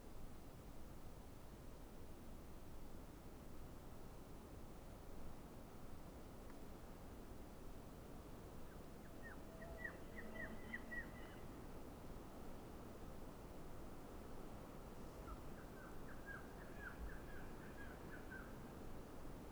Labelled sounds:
Fuegian Snipe (Gallinago stricklandii)
- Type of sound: nocturnal flight call